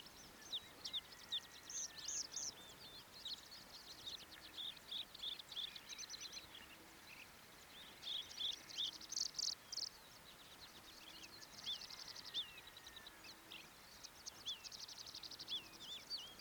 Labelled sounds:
Singing Bush Lark (Mirafra cantillans)
- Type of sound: song